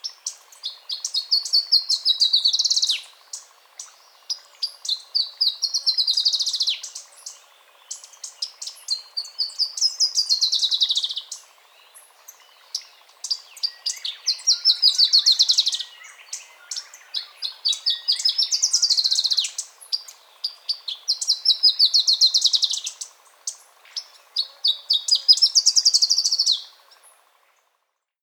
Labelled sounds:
Black-crested Warbler (Myiothlypis nigrocristata)
- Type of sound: song
- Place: Ibague, Tolima, Corregimiento de Juntas, Reserva Forestal El Palmar, Colombia
- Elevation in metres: 2600
- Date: 2020-08-18 07:30